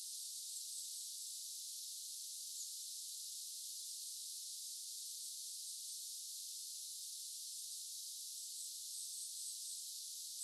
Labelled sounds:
Goldcrest (Regulus regulus)
- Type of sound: call